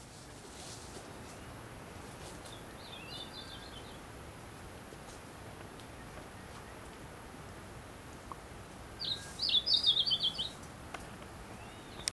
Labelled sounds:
Blue Bunting (Cyanocompsa parellina)
- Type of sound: song
- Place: Santa Barbara, Honduras
- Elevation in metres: 400
- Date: 2012-07-29 09:00